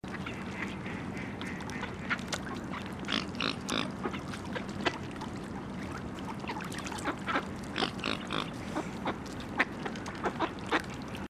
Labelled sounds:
Mute Swan (Cygnus olor)
- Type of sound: begging call
- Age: juvenile
- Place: Spandau, Futterstelle am See, Germany
- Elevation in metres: 30
- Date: 2021-11-12 10:06
- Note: Juvenile standing in front of me, obviously awaiting fodder